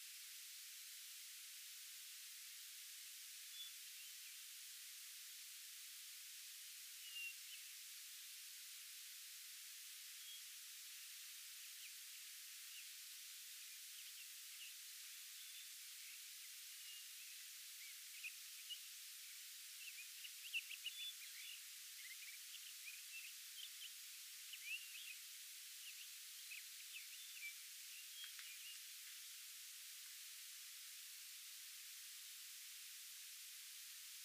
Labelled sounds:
Townsend's Solitaire (Myadestes townsendi)
- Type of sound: flight song